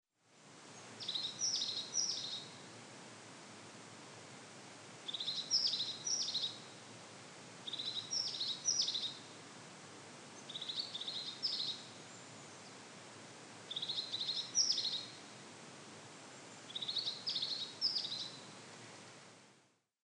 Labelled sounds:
European Crested Tit (Lophophanes cristatus)
- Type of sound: call
- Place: Hornbäcken, Östervåla area, Uppland, Sweden
- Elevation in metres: 70
- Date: 2014-03-10 07:25